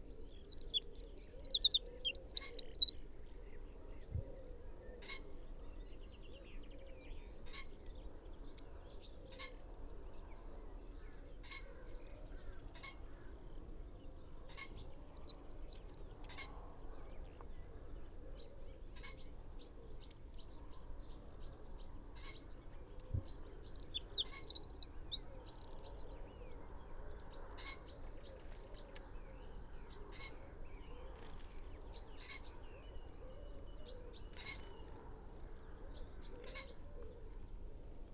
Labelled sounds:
Eurasian Wren (Troglodytes troglodytes)
- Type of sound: song